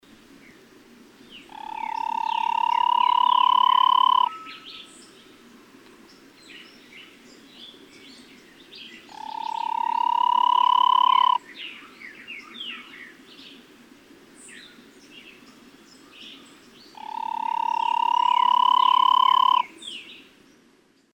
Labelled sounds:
White-breasted Tapaculo (Eleoscytalopus indigoticus)
- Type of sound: Song
- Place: Parque Estadual Intervales. Barra Grande, Brazil
- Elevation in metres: 800
- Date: 2003-10-30 09:47